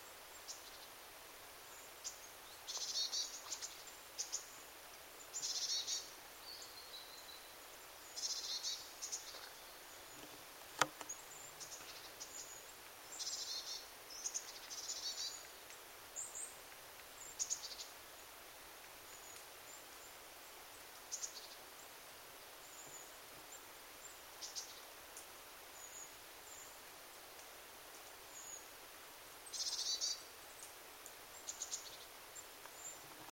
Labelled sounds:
Eurasian Blue Tit (Cyanistes caeruleus)
- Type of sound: call